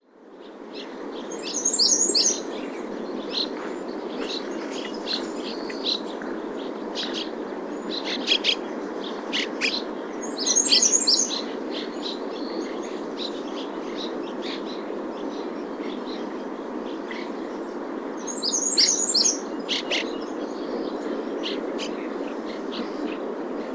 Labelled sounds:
American Redstart (Setophaga ruticilla)
- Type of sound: song
- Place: Oso Flaco Lake, Nipomo, California, United States
- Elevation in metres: 0
- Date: 2014-06-24 7:17
- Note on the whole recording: A life bird for me, rare in California